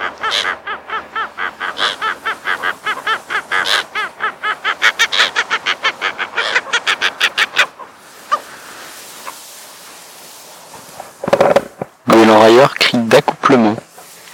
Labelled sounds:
Slender-billed Gull (Chroicocephalus genei)